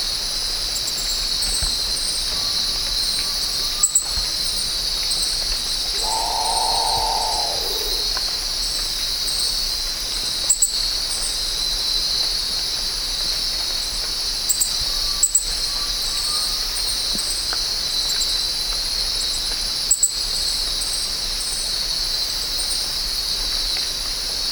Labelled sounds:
Great Potoo (Nyctibius grandis)
- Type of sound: song